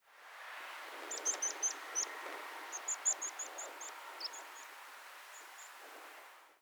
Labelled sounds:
Meadow Pipit (Anthus pratensis)
- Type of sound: flight call
- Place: Tychy, Tychy, Śląskie, Poland
- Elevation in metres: 240
- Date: 2020-10-20 15:45